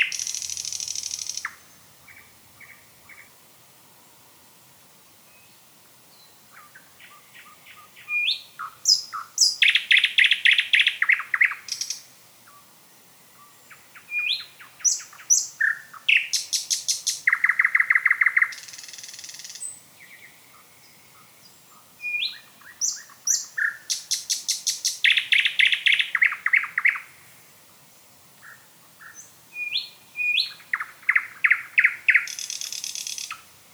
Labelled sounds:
Thrush Nightingale (Luscinia luscinia)
- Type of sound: song